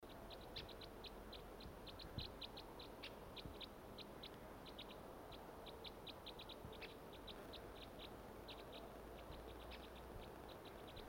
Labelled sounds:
Red Crossbill (Loxia curvirostra)
- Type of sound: flight call
- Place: Rybnik, Rybnik County, Silesian Voivodeship, Poland
- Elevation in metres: 260
- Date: 2021-12-21 09:30
- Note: Recording from the pine forest. Call in "C" type